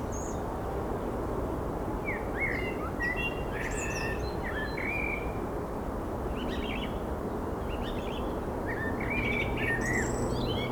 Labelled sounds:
Song Thrush (Turdus philomelos)
- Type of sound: song